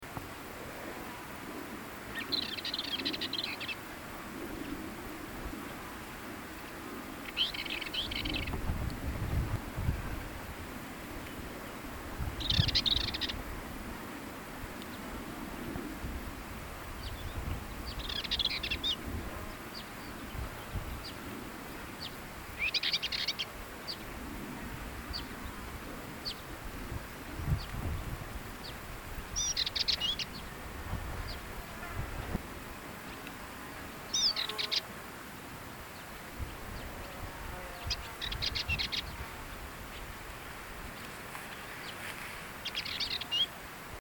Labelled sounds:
Dartford Warbler (Curruca undata)
- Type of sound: song
- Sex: male
- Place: Perros-Guirec, Côtes-d'Armor, Bretagne, France
- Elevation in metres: 15
- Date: 2016-08-25 15:00